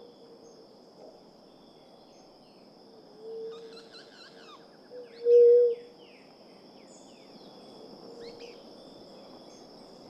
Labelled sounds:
White-tipped Dove (Leptotila verreauxi)
- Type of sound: song